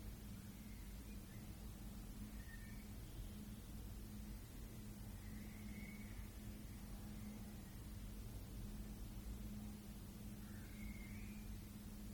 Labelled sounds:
Common Blackbird (Turdus merula)
- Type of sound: song